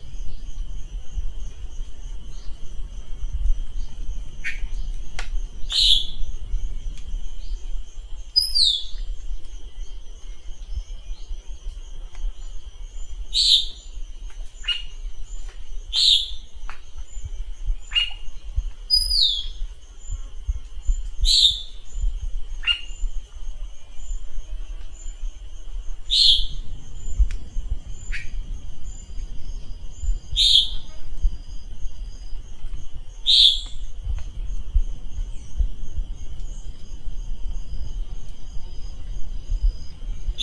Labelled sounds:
Epaulet Oriole (Icterus cayanensis)
- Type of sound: song
- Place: Route de Guatemala (Kourou), French Guiana
- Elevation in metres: 10
- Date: 2013-09-08 09:30
- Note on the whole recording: Forest on white sand, near coast and marshes